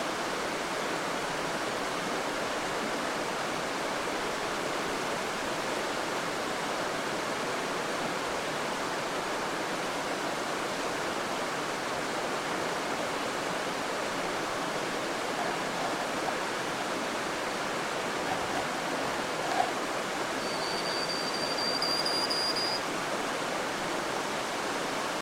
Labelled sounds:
Luzon Water Redstart (Phoenicurus bicolor)
- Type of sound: song